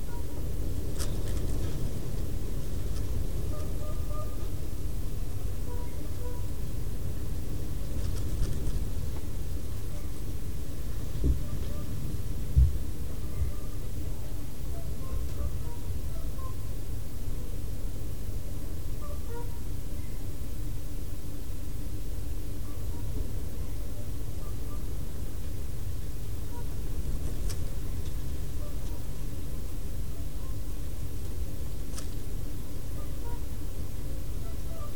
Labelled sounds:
Whooper Swan (Cygnus cygnus)